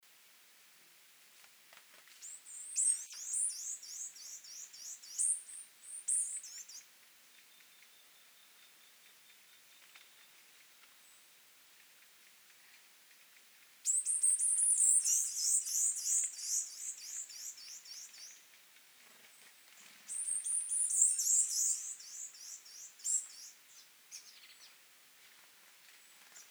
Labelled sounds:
Black-fronted Brushfinch (Atlapetes nigrifrons)
- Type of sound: call, song
- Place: Manaure, Cesar, Colombia
- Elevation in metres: 1900
- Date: 2022-11-12 06:31